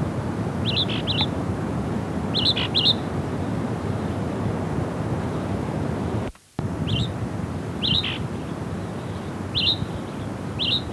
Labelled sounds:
Sierran Elaenia (Elaenia pallatangae)
- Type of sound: dawn song